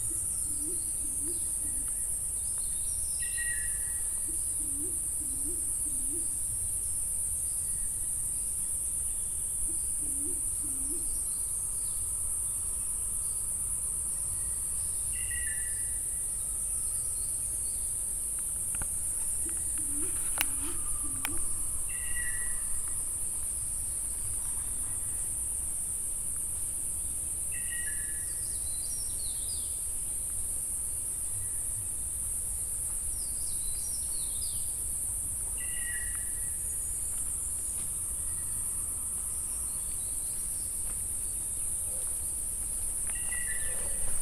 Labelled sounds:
Greater Racket-tailed Drongo (Dicrurus paradiseus)
- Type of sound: song